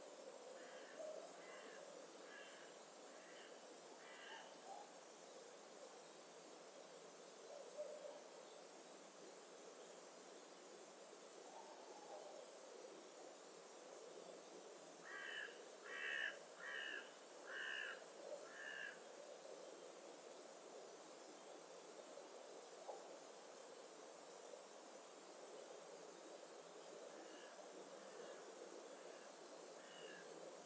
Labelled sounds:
Carrion Crow (Corvus corone)
- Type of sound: flight call
- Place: Bobingen / Schwettinger -in Bayern, Germany
- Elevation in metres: 516
- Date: 2020-10-22